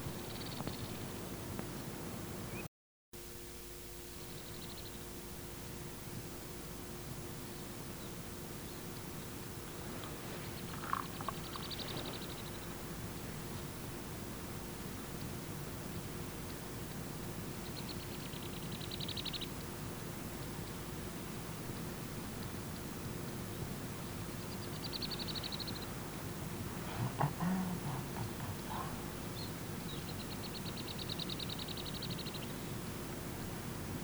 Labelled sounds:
Rusty-crowned Tit-Spinetail (Leptasthenura pileata)
- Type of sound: song